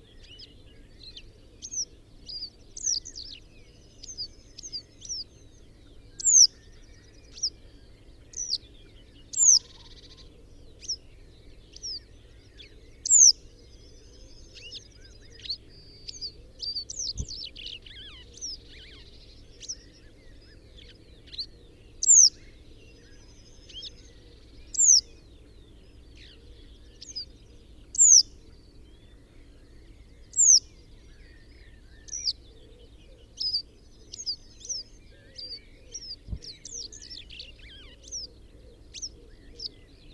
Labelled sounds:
Western Yellow Wagtail (Motacilla flava)